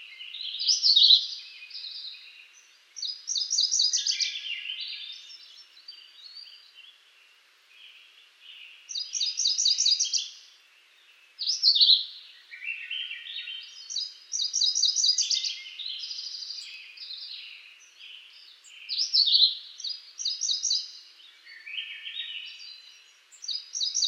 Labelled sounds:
Magnolia Warbler (Setophaga magnolia)
- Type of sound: song